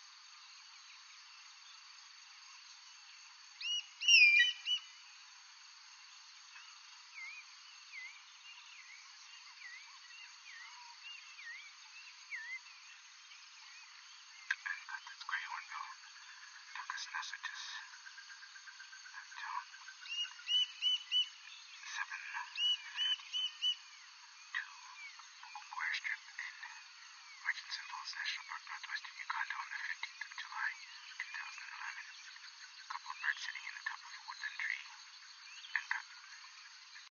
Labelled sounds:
African Grey Hornbill (Lophoceros nasutus)